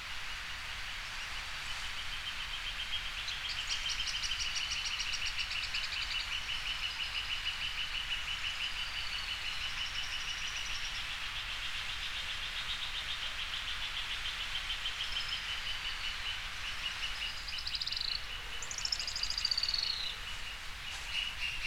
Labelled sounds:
Planalto Woodcreeper (Dendrocolaptes platyrostris)